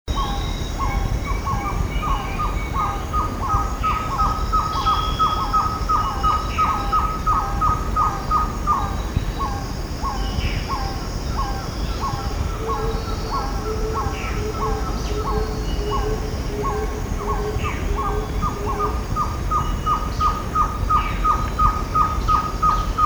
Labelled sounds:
Green-backed Trogon (Trogon viridis)
- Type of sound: song
- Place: Sucumbíos: Garzacocha, Ecuador
- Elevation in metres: 190
- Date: 2007-10-06